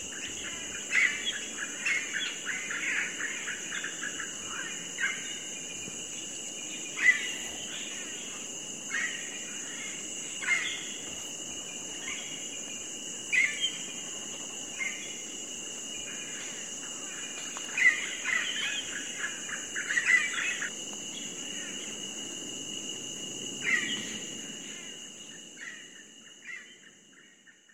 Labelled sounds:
Splendid Starling (Lamprotornis splendidus)